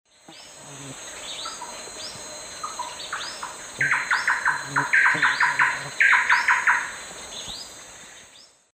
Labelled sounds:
Thrush-like Wren (Campylorhynchus turdinus)
- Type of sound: call, duet
- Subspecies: hypostictus
- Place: Pastaza: Kapawi area, left bank Río Pastaza, Ecuador
- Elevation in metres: 250